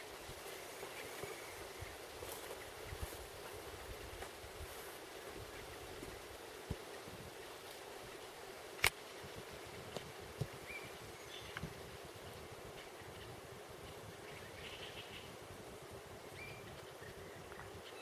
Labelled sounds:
Nutting's Flycatcher (Myiarchus nuttingi)
- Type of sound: call
- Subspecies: inquietus
- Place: Bill Williams River National Wildlife Refuge, Mohave/La Paz Counties, Arizona, United States
- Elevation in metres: 170
- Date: 2014-06-16 12:30
- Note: Single "Wheep" calls heard at 0:11 and after 0:16, possible twittering of this species heard with Brown-crested and Ash-throated Flycatchers for a few seconds at beginning of recording. Same individual as XC211262